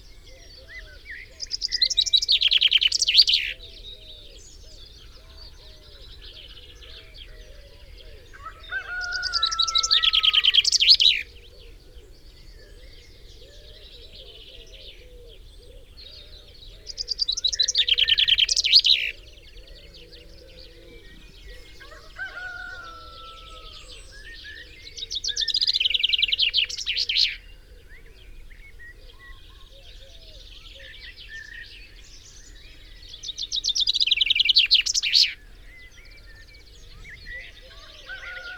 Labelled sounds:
Common Chaffinch (Fringilla coelebs)
- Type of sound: song